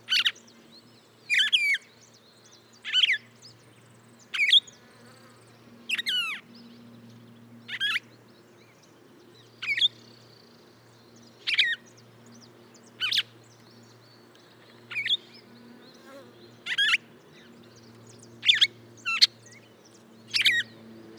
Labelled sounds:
Red-crested Cardinal (Paroaria coronata)
- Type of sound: song